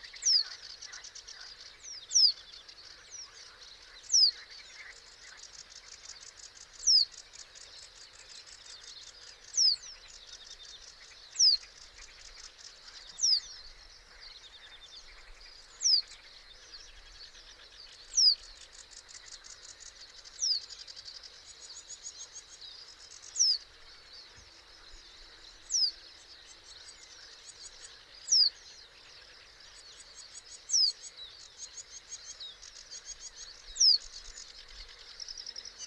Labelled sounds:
Common Reed Bunting (Emberiza schoeniclus)
- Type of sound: call